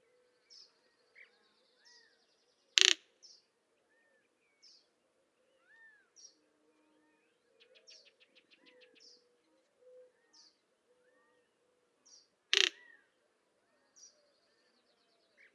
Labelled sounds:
Greater Roadrunner (Geococcyx californianus)
- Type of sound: bill rattle